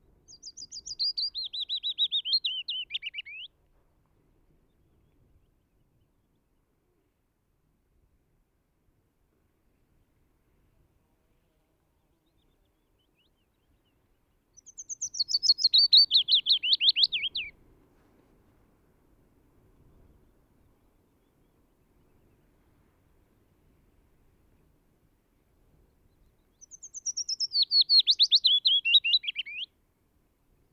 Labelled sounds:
Willow Warbler (Phylloscopus trochilus)
- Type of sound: song